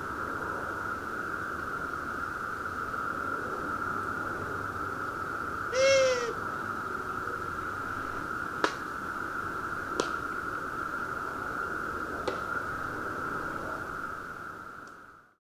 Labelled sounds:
Long-eared Owl (Asio otus)